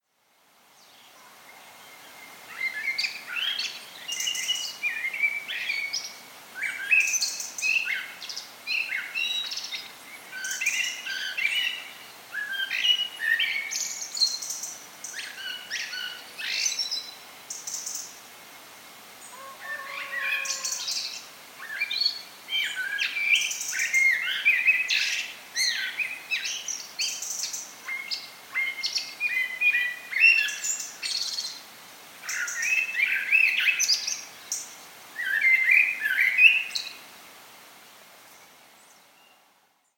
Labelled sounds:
Common Blackbird (Turdus merula)
- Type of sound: song
- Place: Avesa, Verona, Veneto, Italy
- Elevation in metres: 100
- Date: 2018-12-02 06:30
- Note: iPhone recording